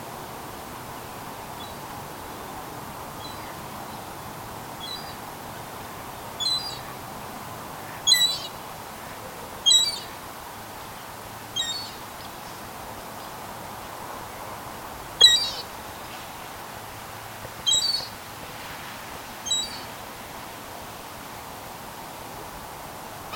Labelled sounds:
Ring-billed Gull (Larus delawarensis)
- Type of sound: call
- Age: juvenile
- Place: Rahway River Park (near Rahway), Union County, New Jersey, United States
- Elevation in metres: 0
- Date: 2021-02-23 01:00
- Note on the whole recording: Fresh water pond